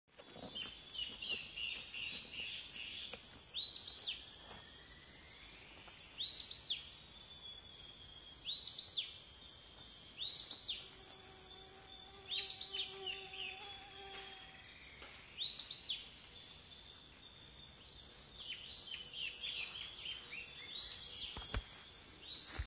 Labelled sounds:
Dot-backed Antbird (Hylophylax punctulatus)
- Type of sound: call
- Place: Alvarães, Amazonas, Brazil
- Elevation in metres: 50
- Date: 2018-03-16 09:30